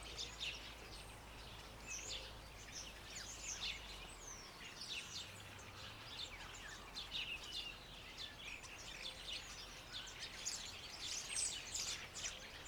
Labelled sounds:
Common Starling (Sturnus vulgaris)
- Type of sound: call